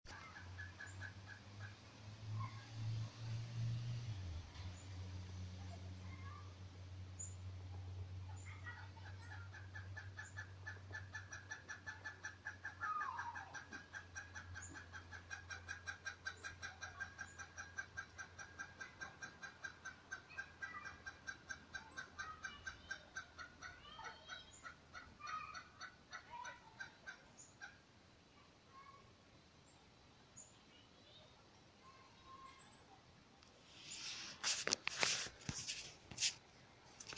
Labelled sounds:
Pileated Woodpecker (Dryocopus pileatus)
- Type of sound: call
- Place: boul. Seigneurial est et civique 201 (near Saint-Bruno-de-Montarville), La Vallée-du-Richelieu, Québec, Canada
- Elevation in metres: 50
- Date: 2019-09-08 12:30